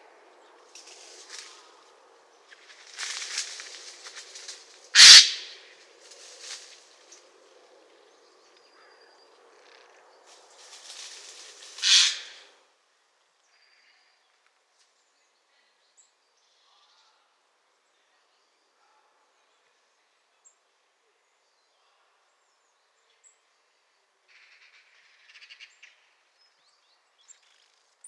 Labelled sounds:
Eurasian Blue Tit (Cyanistes caeruleus)